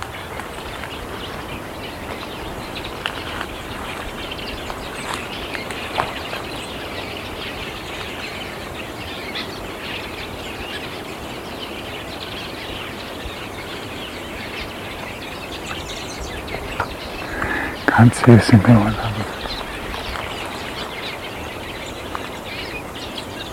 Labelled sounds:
Black-and-white Seedeater (Sporophila luctuosa)
- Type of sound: song